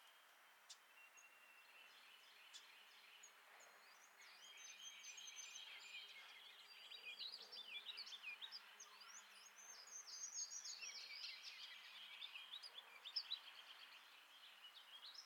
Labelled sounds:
Ruby-crowned Kinglet (Corthylio calendula)
- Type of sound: song
- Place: Pittsburgh, Allegheny County, Pennsylvania, United States
- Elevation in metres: 220
- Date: 2020-04-25 11:30